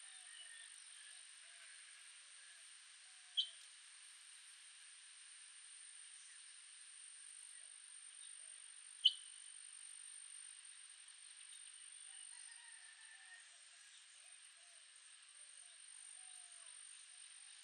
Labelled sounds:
Streak-backed Oriole (Icterus pustulatus)
- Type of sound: call